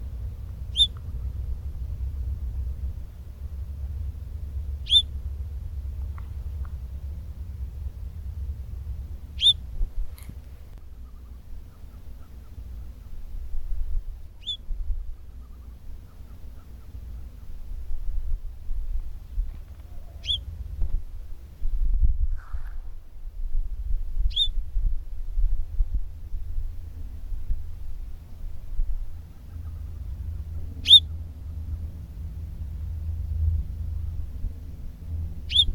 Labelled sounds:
Great Rosefinch (Carpodacus rubicilla)
- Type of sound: call
- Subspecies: severtzovi
- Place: Haixi Mengguzuzangzuzizhizhou, Qinghai Sheng, China
- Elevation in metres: 3700
- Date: 2019-05-22 19:30